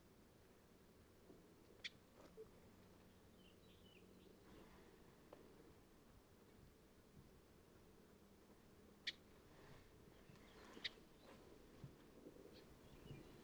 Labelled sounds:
Plain Leaf Warbler (Phylloscopus neglectus)
- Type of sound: call
- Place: Wadi near Masafi, Ras al Khaimah, United Arab Emirates
- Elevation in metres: 550
- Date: 2021-12-17 09:30